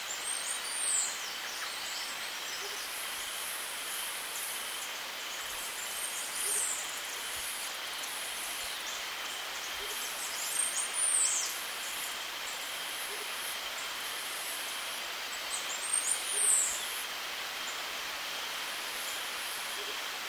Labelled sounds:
Andean Motmot (Momotus aequatorialis)
- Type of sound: song
- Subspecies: aequatorialis
- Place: Ibague, Finca Los Molinos, Corregimiento de Dantas, Tolima, Colombia
- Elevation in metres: 2000
- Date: 2005-03-23 6:58